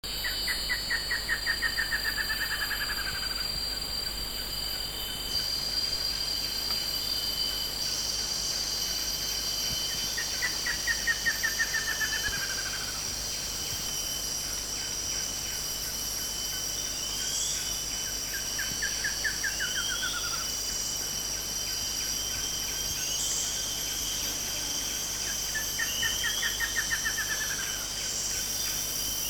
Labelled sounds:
Scarlet-rumped Trogon (Harpactes duvaucelii)
- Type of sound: song
- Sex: male
- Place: Pasoh Forest Reserve, Negeri Sembilan, Malaysia
- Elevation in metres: 90
- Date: 1988-04-14 11:45
- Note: One male high up in tree at forest edge at the research station